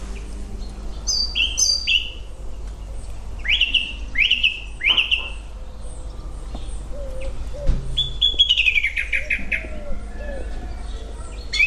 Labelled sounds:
Song Thrush (Turdus philomelos)
- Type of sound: song
- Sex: male
- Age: adult
- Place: Pléhédel, Côtes-d'Armor, Bretagne, France
- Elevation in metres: 100
- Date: 2020-06-01 19:00